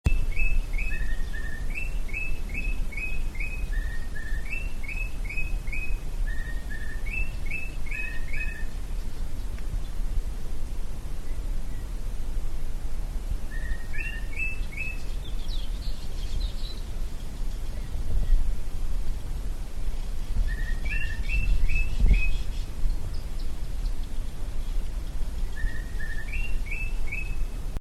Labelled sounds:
Bokmakierie (Telophorus zeylonus)
- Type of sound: song
- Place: Underberg area, Kwazulu-Natal, South Africa
- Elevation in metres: 1600
- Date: 2010-08-17 07:00